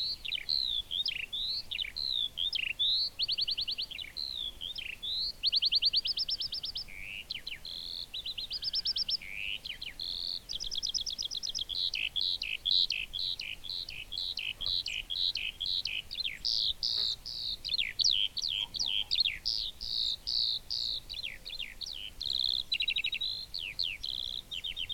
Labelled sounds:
Eurasian Skylark (Alauda arvensis)
- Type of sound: song